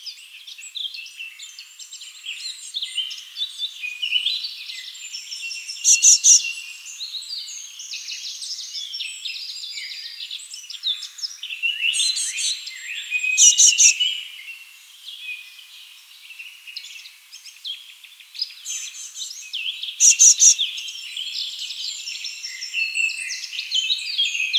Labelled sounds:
Eurasian Blue Tit (Cyanistes caeruleus)
- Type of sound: begging call
- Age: juvenile
- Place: Siebentischwald, Augsburg, Bavarian Swabia, Bavaria, Germany
- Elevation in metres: 500
- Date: 2014-06-02 08:00